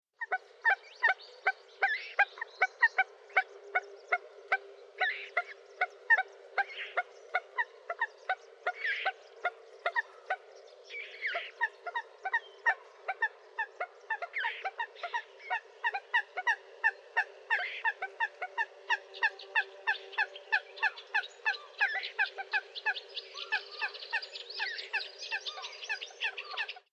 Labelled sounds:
Common Moorhen (Gallinula chloropus)
- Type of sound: song
- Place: Achterhaven Zeebrugge, West-Vlaanderen, Belgium
- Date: 2007-05-25 10:35